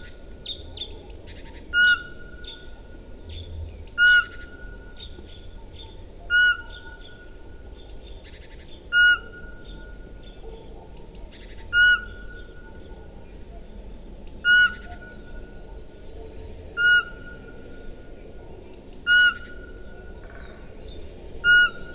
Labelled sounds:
Eurasian Pygmy Owl (Glaucidium passerinum)
- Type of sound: song